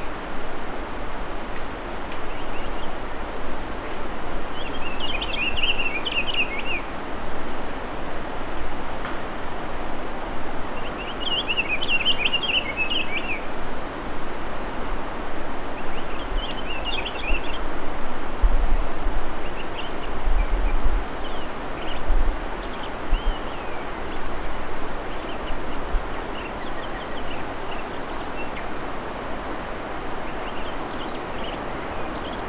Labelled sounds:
Pine Grosbeak (Pinicola enucleator)
- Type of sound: song